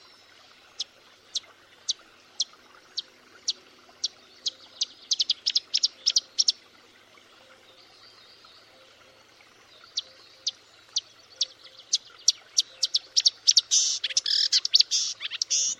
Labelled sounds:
Marsh Warbler (Acrocephalus palustris)
- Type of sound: Song